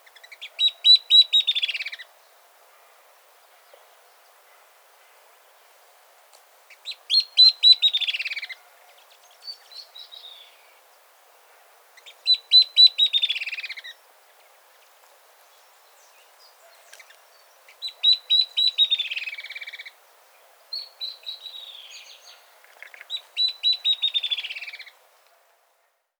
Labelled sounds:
Line-cheeked Spinetail (Cranioleuca antisiensis)
- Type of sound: song
- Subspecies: baroni
- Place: Los Baños del Inca (near Manzanamayo), Cajamarca, Cajamarca, Peru
- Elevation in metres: 2800
- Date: 2023-12-05 09:30